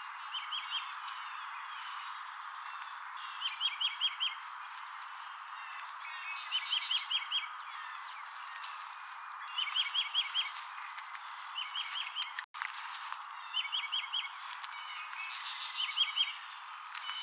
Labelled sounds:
Tufted Titmouse (Baeolophus bicolor)
- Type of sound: song